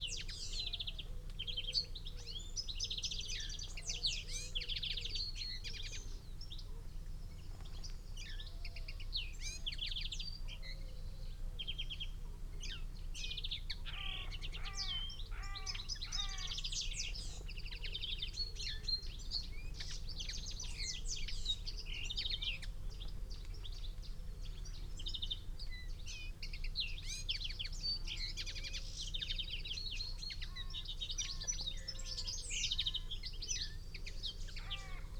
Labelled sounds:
European Goldfinch (Carduelis carduelis)
- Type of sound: call, flight call, song
- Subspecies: carduelis
- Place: Ryedale District, (near Weaverthorpe), North Yorkshire, England, United Kingdom
- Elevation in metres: 90
- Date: 2019-07-29 06:11
- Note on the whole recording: Goldfinch call song ... call ... not filtered ... SASS on tripod ... background noise ... best described as a jumble